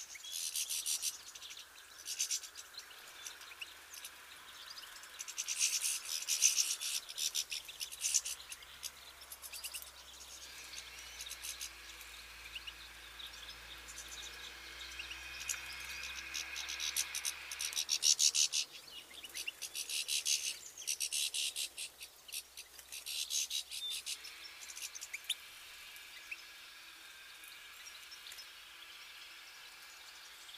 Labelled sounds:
European Goldfinch (Carduelis carduelis)